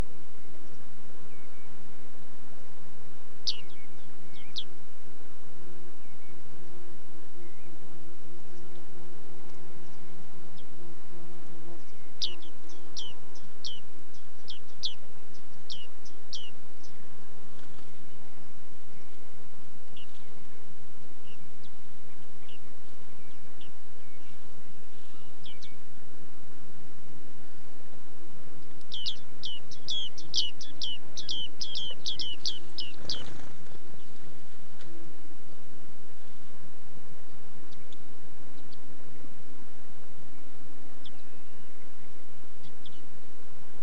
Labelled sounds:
Bearded Reedling (Panurus biarmicus)
- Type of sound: flight call
- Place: Carne, Wexford, County Wexford, Ireland
- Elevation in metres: 0
- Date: 2022-08-06 09:00